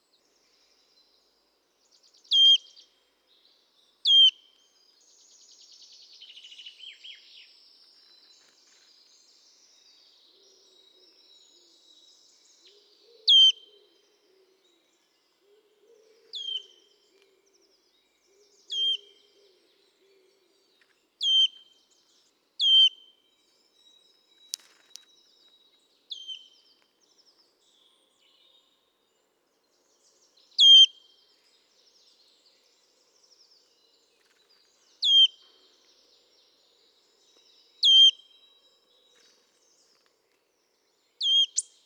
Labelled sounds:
Wood Warbler (Phylloscopus sibilatrix)